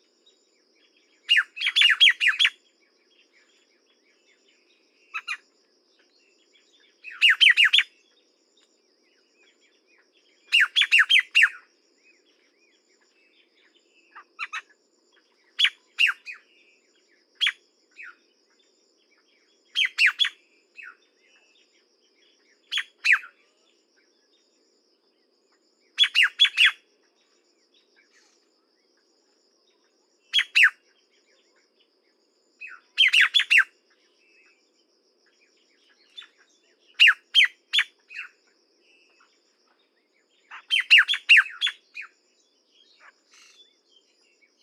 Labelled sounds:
Masked Laughingthrush (Pterorhinus perspicillatus)
- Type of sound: call